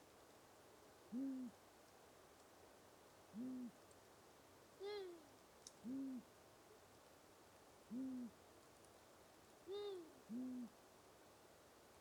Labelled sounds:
Long-eared Owl (Asio otus)
- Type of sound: call